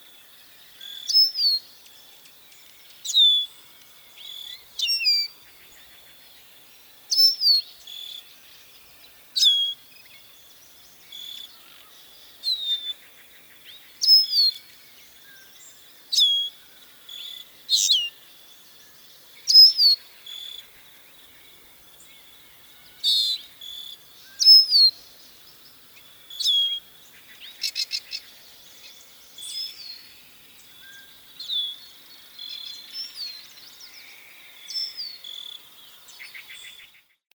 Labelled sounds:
Lesser Goldfinch (Spinus psaltria)